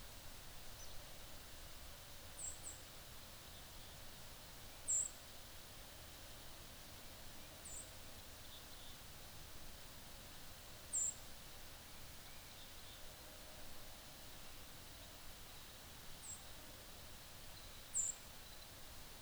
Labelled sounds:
White-throated Sparrow (Zonotrichia albicollis)
- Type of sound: flight call